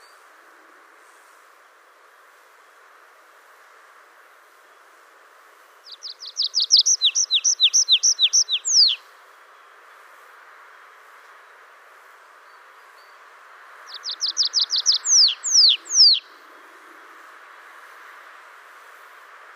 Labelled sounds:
Tree Pipit (Anthus trivialis)
- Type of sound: song